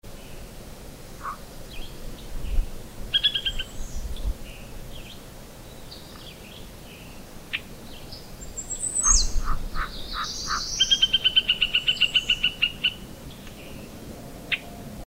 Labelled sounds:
Yellow-breasted Chat (Icteria virens)
- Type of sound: song
- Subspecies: virens
- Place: Cross Mountain, Norris, Tenessee, United States
- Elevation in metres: 1000
- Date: 2011-06-01